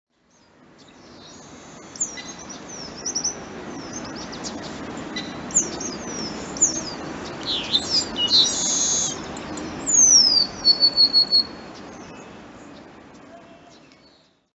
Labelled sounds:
Yellow-hooded Blackbird (Chrysomus icterocephalus)
- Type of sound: song
- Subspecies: bogotensis
- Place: Humedal la Vaca, Bogotá, Colombia
- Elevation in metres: 2500
- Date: 2016-02-13 07:30